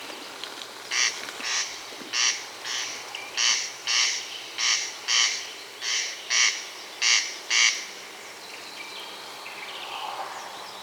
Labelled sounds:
Corn Crake (Crex crex)
- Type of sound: song
- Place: Bol'shaya Rechka, Irkutsky District, Irkutskaya oblast', Russian Federation
- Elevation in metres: 460
- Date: 2019-06-29 08:00